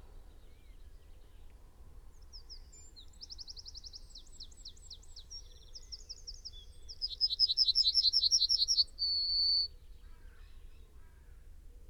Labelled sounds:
Yellowhammer (Emberiza citrinella)
- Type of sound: song